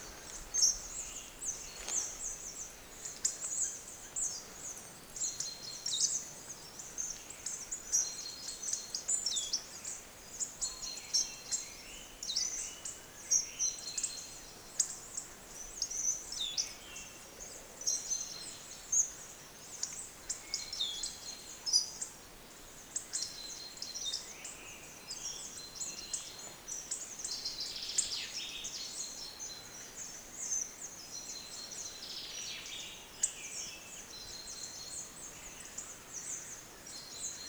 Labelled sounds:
Hawfinch (Coccothraustes coccothraustes)
- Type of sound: call
- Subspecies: coccothraustes
- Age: adult
- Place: Vác, Vác District, Pest County, Hungary
- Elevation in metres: 320
- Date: 2012-03-18 06:00